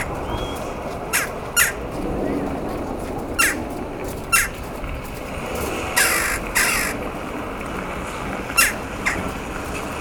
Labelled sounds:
Western Jackdaw (Coloeus monedula)
- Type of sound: song